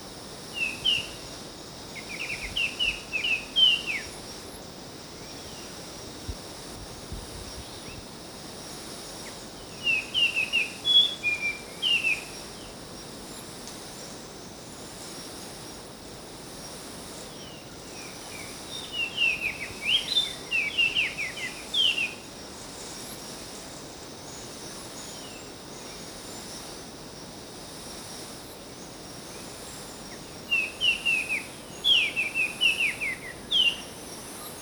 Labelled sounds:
Malaita White-eye (Zosterops stresemanni)
- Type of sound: song